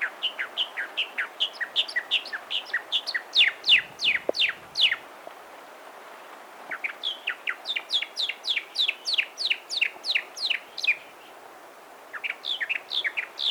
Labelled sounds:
Bahama Mockingbird (Mimus gundlachii)
- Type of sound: song